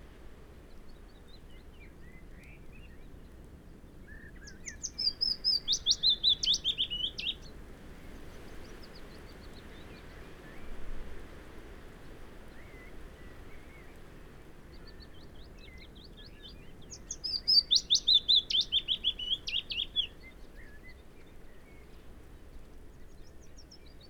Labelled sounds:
Willow Warbler (Phylloscopus trochilus)
- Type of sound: song